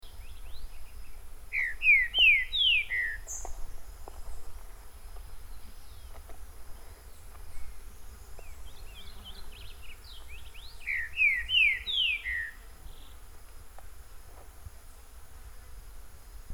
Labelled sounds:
Green-winged Saltator (Saltator similis)
- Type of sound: song
- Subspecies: similis
- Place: Forestal Belga (Cruce Caballero), San Pedro, Misiones, Argentina
- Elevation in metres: 420
- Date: 2019-10-13 10:00
- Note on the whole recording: BLL520-48 "AVES ARGENTINAS/AOP Inventario Fauna"